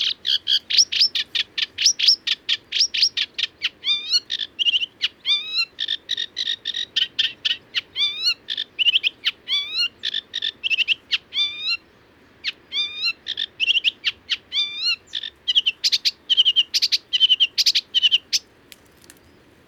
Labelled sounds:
Eurasian Reed Warbler (Acrocephalus scirpaceus)
- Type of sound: song